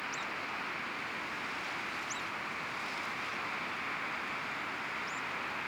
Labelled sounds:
European Rock Pipit (Anthus petrosus)
- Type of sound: flight call
- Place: Île-de-Sein, Finistère, Bretagne, France
- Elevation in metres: 0
- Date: 2019-10-09 09:00